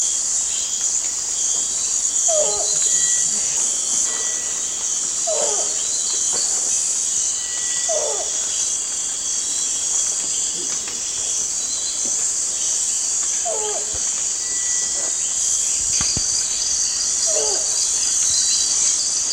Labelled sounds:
Zigzag Heron (Zebrilus undulatus)
- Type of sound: call
- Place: La Selva lodge, Napo, Ecuador
- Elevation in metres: 200
- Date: 1992-12-23 06:45
- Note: ID certainty 100%. (Archiv. tape 22 side B track 9 seq. A)